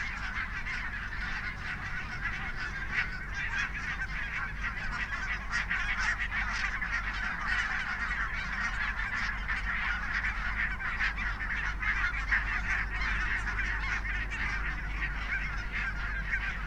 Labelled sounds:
Barnacle Goose (Branta leucopsis)